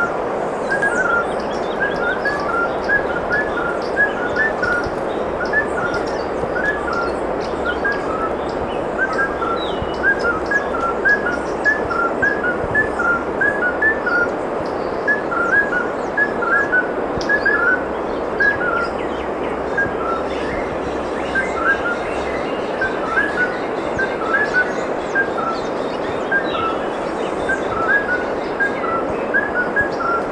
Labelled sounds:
Chestnut-headed Crake (Rufirallus castaneiceps)
- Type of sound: duet